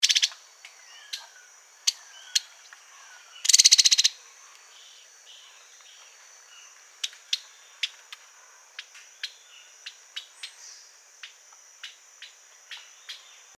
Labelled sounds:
Silvered Antbird (Sclateria naevia)
- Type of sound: call
- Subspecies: toddi
- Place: Cristalino Jungle Lodge, MT, Brazil
- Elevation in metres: 250
- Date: 2009-09-29 09:00